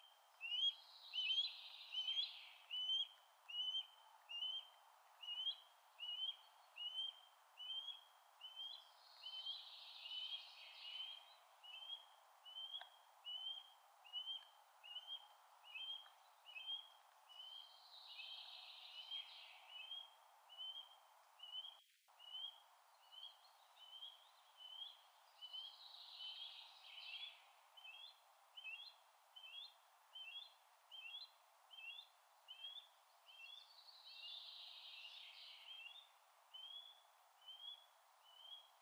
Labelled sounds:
Western Osprey (Pandion haliaetus)
- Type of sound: call
- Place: Oder-Spree (near Storkow (Mark)), Brandenburg, Germany
- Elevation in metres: 40
- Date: 2022-05-09 06:54